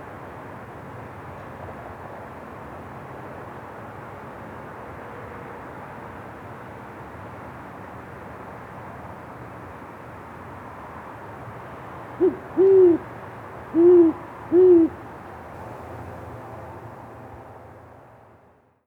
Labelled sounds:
Great Horned Owl (Bubo virginianus)
- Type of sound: song